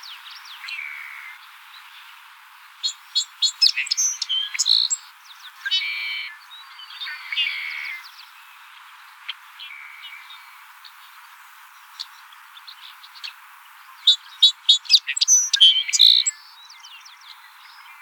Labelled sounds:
Song Sparrow (Melospiza melodia)
- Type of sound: song